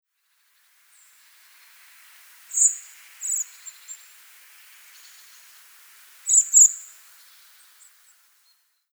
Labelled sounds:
Common Blackbird (Turdus merula)
- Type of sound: flight call
- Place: Walheim, Baden-Württemberg, Germany
- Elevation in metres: 180
- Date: 2014-08-30 6:30
- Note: Two birds in low flight. Village